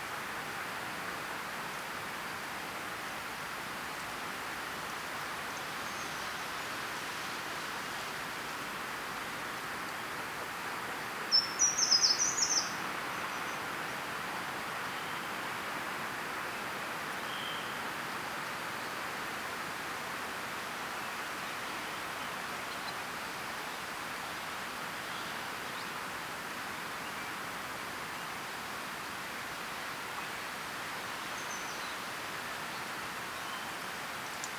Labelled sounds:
Short-toed Treecreeper (Certhia brachydactyla)
- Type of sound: call